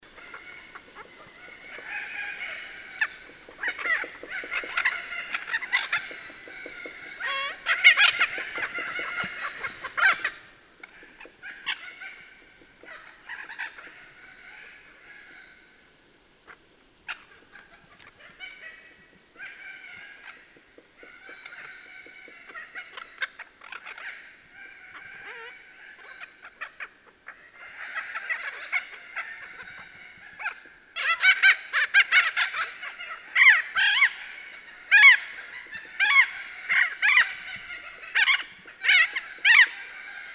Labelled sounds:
Thick-billed Parrot (Rhynchopsitta pachyrhyncha)
- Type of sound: call
- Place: Cerro Cinco Millas, near Madera, Chihuahua, Mexico
- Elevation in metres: 2600
- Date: 2013-08-10 12:42
- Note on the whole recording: calls of birds at a colony